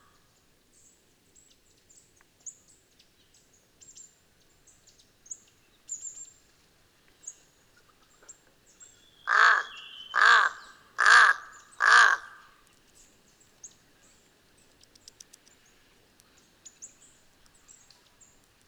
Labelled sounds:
Large-billed Crow (Corvus macrorhynchos)